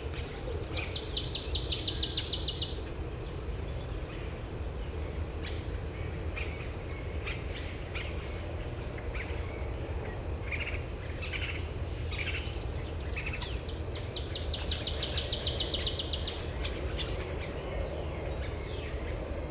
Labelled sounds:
Olive Sparrow (Arremonops rufivirgatus)
- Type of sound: song